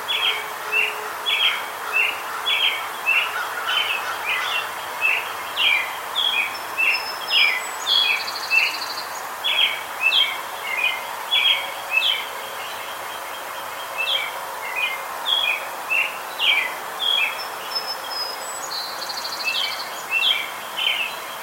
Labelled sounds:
Song Sparrow (Melospiza melodia)
- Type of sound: song